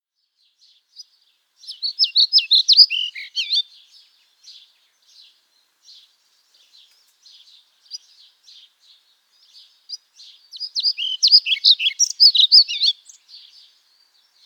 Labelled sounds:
European Pied Flycatcher (Ficedula hypoleuca)
- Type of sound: song
- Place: Staupshaugen, Levanger, Nord-Trøndelag, Norway
- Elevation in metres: 20
- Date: 2015-05-26 06:00